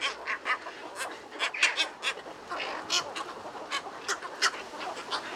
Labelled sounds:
Western Cattle Egret (Bubulcus ibis)
- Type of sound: nocturnal flight call
- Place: Arrondissement de Quimper (near Pont-Croix), Finistère, Bretagne, France
- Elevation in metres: 0
- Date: 2023-10-19 20:00